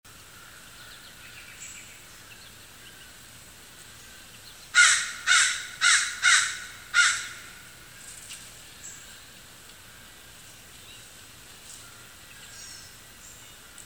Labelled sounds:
American Crow (Corvus brachyrhynchos)
- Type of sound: call
- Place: Gallant, Etowah County, Alabama, United States
- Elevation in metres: 200
- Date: 2019-06-05 17:30
- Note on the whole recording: This recording was not modified significantly. Only normalized and converted from WAV to MP3. I was only able to briefly see 2 of the crow as they flew across an open area of the pine trees. The weather was 83° and overcast